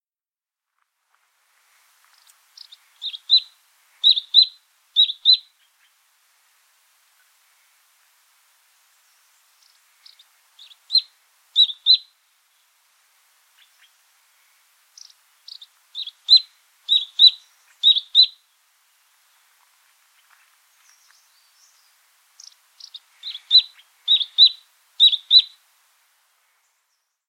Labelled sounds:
Long-billed Crombec (Sylvietta rufescens)
- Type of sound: song
- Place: Traka, Willowmore district, Eastern Cape, South Africa
- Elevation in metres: 900
- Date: 2017-09-14 09:22
- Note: Calling from tree canopy